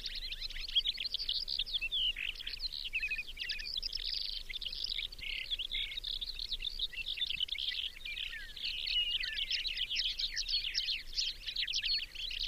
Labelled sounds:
Calandra Lark (Melanocorypha calandra)
- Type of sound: song